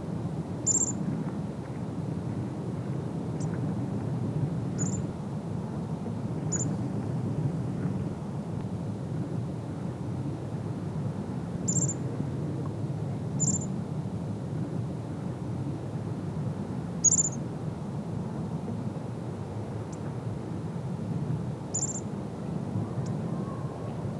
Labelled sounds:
American Bushtit (Psaltriparus minimus)
- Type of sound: song